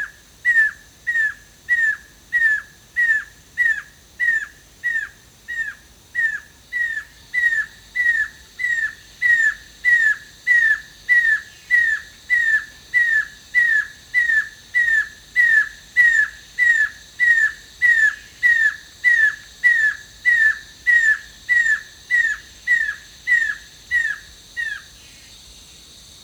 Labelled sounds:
Black-throated Wren-Babbler (Turdinus atrigularis)
- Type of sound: song